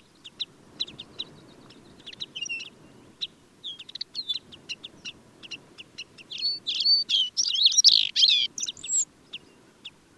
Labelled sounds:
Lapland Longspur (Calcarius lapponicus)